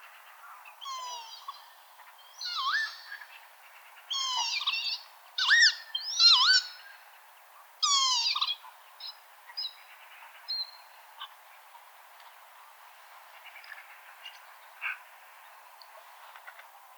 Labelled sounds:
Northern Lapwing (Vanellus vanellus)
- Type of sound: call, flight call
- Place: Grosseto, Provincia di Grosseto, Toscana, Italy
- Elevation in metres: 0
- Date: 2012-12-28 08:30